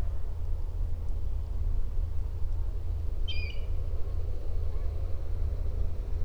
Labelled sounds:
Grey Plover (Pluvialis squatarola)
- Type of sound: flight call
- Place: Tacumshin Lake (East End), County Wexford, Ireland
- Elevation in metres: 0
- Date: 2023-01-27 17:30
- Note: Nocturnal, single call